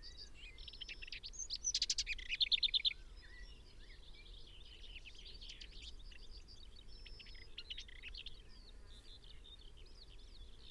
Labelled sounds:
Lesser Whitethroat (Curruca curruca)
- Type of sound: song